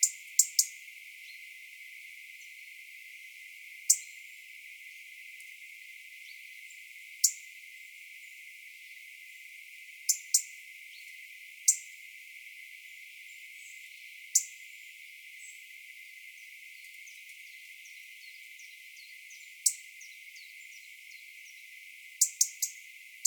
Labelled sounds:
European Robin (Erithacus rubecula)
- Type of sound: alarm call